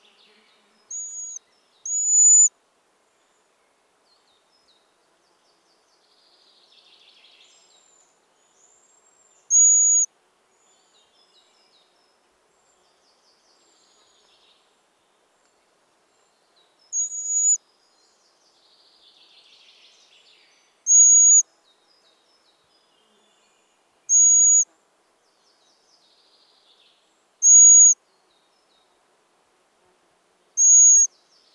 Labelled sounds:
Eurasian Pygmy Owl (Glaucidium passerinum)
- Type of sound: call
- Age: juvenile
- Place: Gmina Narew (near Hoźna), hajnowski, podlaskie, Poland
- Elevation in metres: 150
- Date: 2018-06-18 13:30